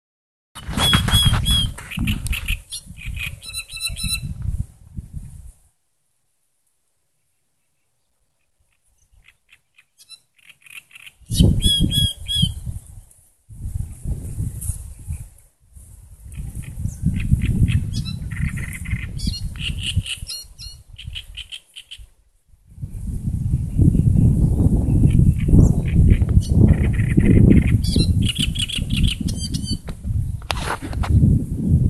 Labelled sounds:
Great Reed Warbler (Acrocephalus arundinaceus)
- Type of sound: song
- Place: Gmina Pilzno (near Strzegocice), dębicki, Województwo podkarpackie, Poland
- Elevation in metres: 190
- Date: 2018-05-03 09:30